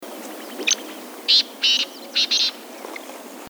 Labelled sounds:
Black Francolin (Francolinus francolinus)
- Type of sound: song
- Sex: male
- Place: Lala-Naliya Grassland Reserve, Kutch, Gujarat (approx location), India
- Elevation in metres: 80
- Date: 2013-01-30 07:20